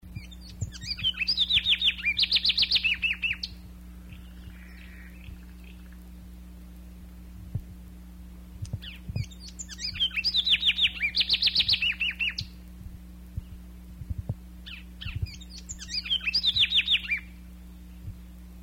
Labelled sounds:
House Wren (Troglodytes aedon)
- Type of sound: song
- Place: Soata (Reserva de Aves para Amazilia castaneiventris y Macroagelaius), Colombia
- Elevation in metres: 2800
- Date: 2005-12-20 08:12